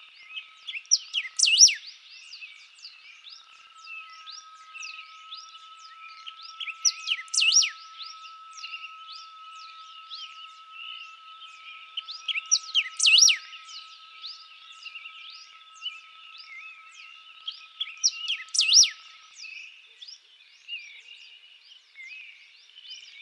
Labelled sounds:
Golden-billed Saltator (Saltator aurantiirostris)
- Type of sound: dawn song